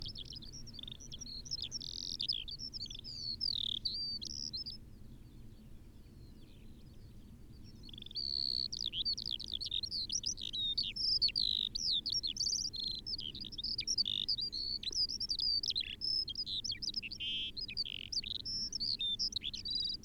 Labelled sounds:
Eurasian Skylark (Alauda arvensis)
- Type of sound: song
- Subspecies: arvensis
- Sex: male
- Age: adult
- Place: Ryedale District (near West Lutton), North Yorkshire, England, United Kingdom
- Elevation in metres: 120
- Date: 2021-06-02 06:26